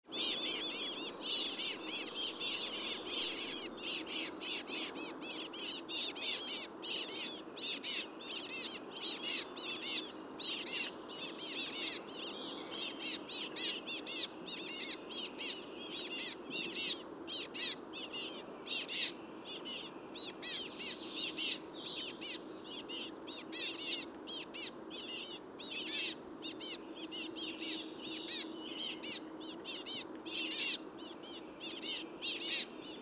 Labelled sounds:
Grey-headed Chickadee (Poecile cinctus)
- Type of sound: Begging call
- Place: Kiruna, Lappland, Sweden
- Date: 2010-06-27 20:52
- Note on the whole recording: Calls from nestlings in nestbox